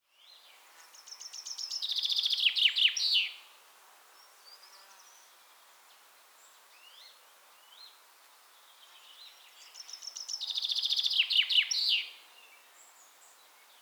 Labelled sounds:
Common Chaffinch (Fringilla coelebs)
- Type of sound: song
- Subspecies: coelebs
- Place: Saint-Vallier-de-Thiey, Alpes-Maritimes, Provence-Alpes-Côte d'Azur, France
- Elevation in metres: 650
- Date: 2016-05-26 19:30
- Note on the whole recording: High-pass filtered (1250Hz, 12dB)